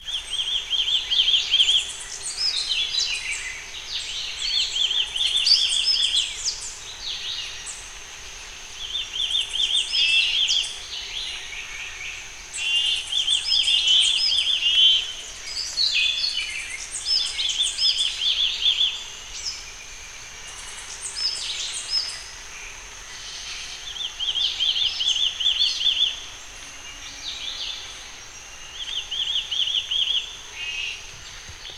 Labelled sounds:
Lemon-chested Greenlet (Hylophilus thoracicus)
- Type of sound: song
- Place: Rio Grande area, Bolivar, Venezuela
- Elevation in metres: 100
- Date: 2003-08-06 07:00
- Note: ID certainty 100%. (Archiv. tape 176 side B track 17 seq. B)